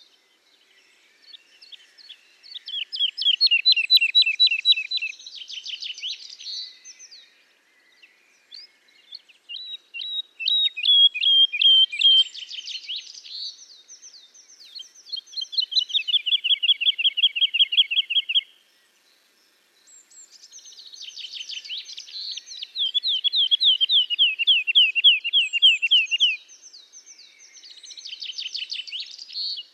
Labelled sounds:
Woodlark (Lullula arborea)
- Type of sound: song